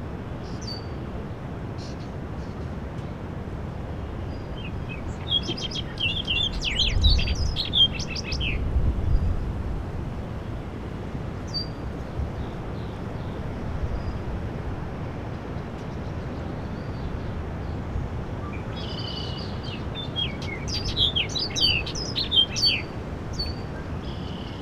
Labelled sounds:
Orchard Oriole (Icterus spurius)
- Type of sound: song